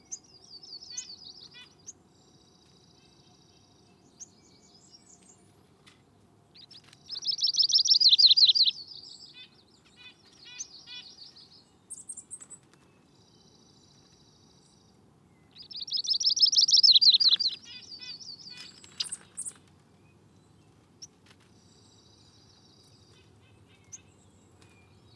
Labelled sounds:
Myrtle Warbler (Setophaga coronata)
- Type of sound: song